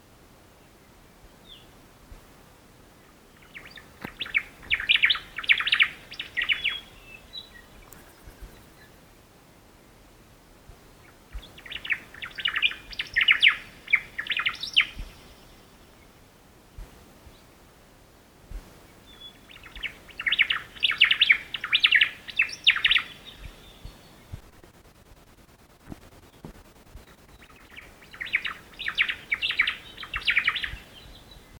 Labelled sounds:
Omao (Myadestes obscurus)
- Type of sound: song